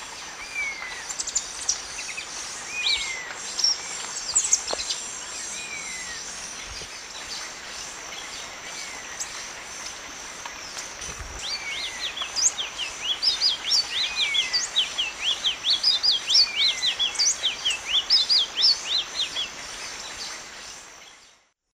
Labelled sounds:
Caqueta Seedeater (Sporophila murallae)